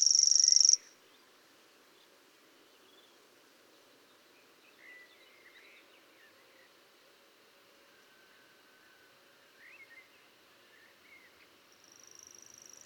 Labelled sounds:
Common Grasshopper Warbler (Locustella naevia)
- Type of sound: song